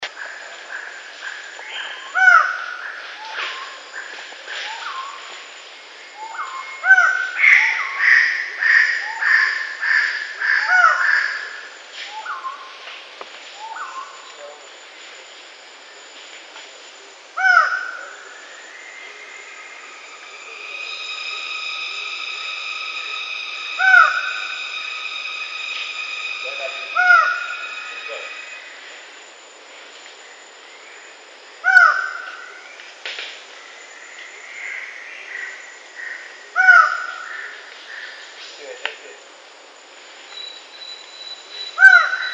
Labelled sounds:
Twelve-wired Bird-of-paradise (Seleucidis melanoleucus)
- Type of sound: call
- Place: Elevala River, Western Province, Papua New Guinea
- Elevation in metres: 40
- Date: 2007-06-22 07:30
- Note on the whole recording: Filtered for low noise. People talking ... Originally uploaded as a rec of Greater BoP, due to administrative confusion